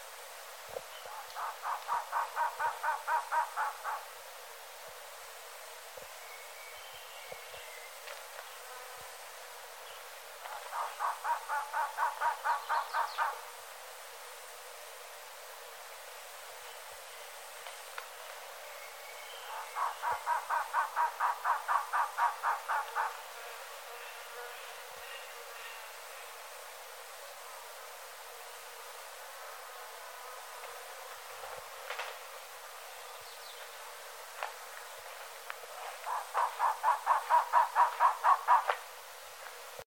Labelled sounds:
Elegant Trogon (Trogon elegans)
- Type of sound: song